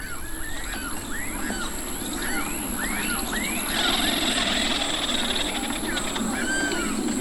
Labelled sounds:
Least Grebe (Tachybaptus dominicus)
- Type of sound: call
- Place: San Pablo marsh, Carabobo, Venezuela
- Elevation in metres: 0
- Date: 1996-11-10 07:00
- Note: ID certainty 100%. (Archiv. tape 47 side A track 14 seq. A)